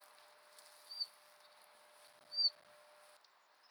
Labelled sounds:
Collared Flycatcher (Ficedula albicollis)
- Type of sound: call
- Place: El Tarragonès (near Vila-seca), Tarragona, Catalunya, Spain
- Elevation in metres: 30
- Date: 2019-04-21 10:00